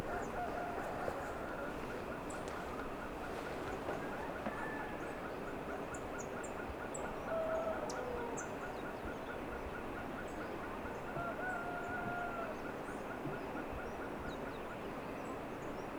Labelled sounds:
Utcubamba Tapaculo (Scytalopus intermedius)
- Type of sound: call
- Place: Cresta San Lorenzo, Amazonas, Peru
- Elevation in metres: 3100
- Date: 2022-11-17 07:30